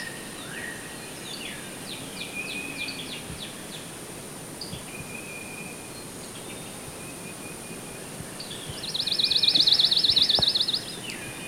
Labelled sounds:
Pine Warbler (Setophaga pinus)
- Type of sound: song